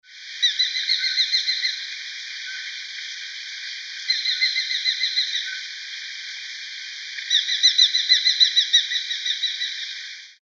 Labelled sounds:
Bat Falcon (Falco rufigularis)
- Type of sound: song
- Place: Acambuco, Tartagal, Salta, Argentina
- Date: 2005-03-27